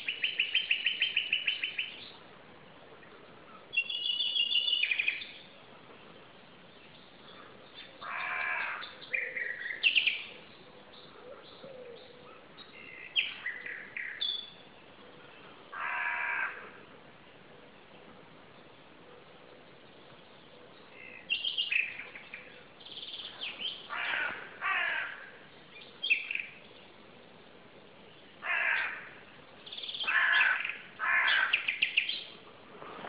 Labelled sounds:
Common Nightingale (Luscinia megarhynchos)
- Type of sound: song